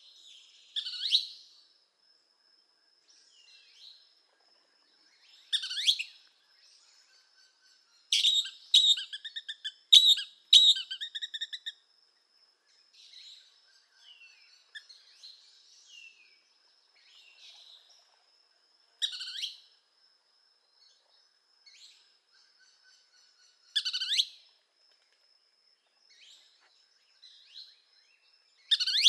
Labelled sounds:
Thick-billed Kingbird (Tyrannus crassirostris)
- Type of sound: call